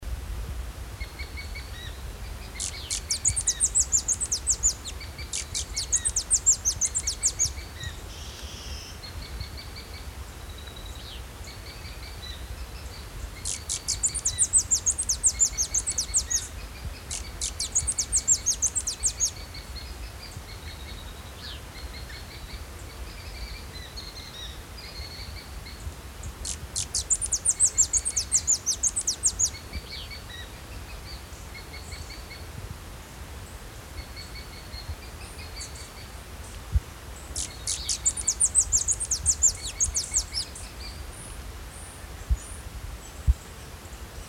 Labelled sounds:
Tyrian Metaltail (Metallura tyrianthina)
- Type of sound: song, song from perch
- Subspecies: districta
- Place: Magdalena: San Lorenzo ridge, Sierra Nevada de Santa Marta, Colombia
- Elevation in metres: 2220
- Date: 2007-02-07 08:22